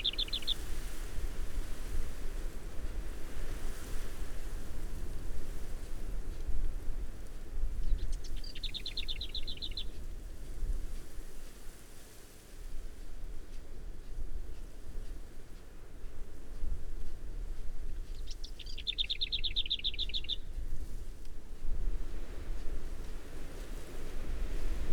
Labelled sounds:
Lesser Whitethroat (Curruca curruca)
- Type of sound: song